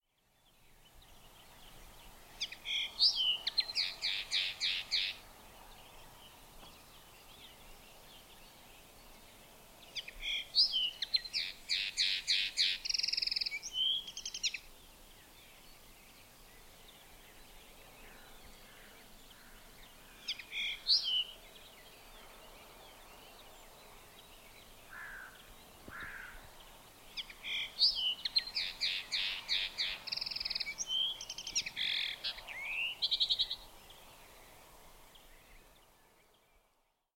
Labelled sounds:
Common Linnet (Linaria cannabina)
- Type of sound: song
- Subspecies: cannabina
- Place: Järveküla, Tarvastu Parish, Viljandi County, Estonia
- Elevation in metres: 50
- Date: 2017-07-09 06:00